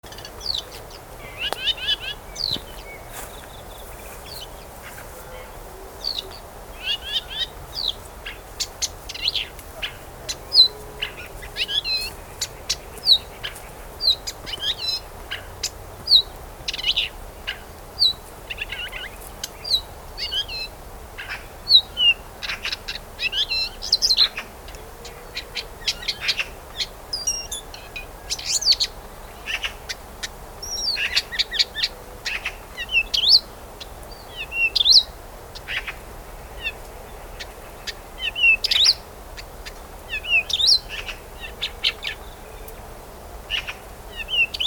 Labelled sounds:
Blyth's Reed Warbler (Acrocephalus dumetorum)
- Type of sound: song
- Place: Temirlan, Ordabasy District, South Kazakhstan, Kazakhstan
- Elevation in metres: 280
- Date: 2014-05-14 18:30